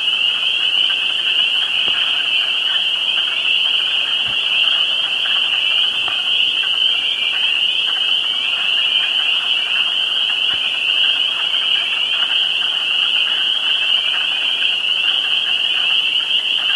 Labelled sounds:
Wood Frog (Boreorana sylvatica)
- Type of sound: advertisement call